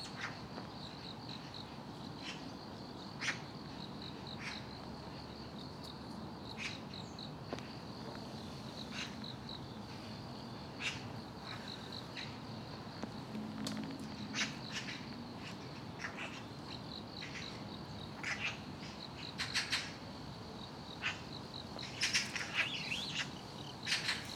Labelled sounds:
Oriental Magpie (Pica serica)